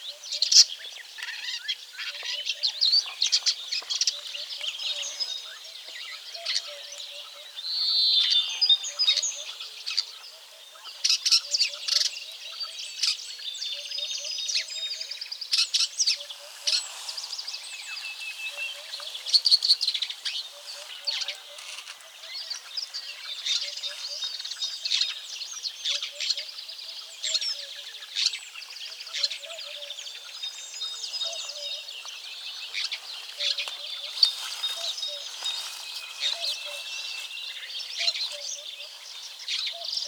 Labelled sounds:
Woodchat Shrike (Lanius senator)
- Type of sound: song
- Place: El Condado (near Almonte), Huelva, Andalucía, Spain
- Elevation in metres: 0
- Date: 2018-05-05 09:00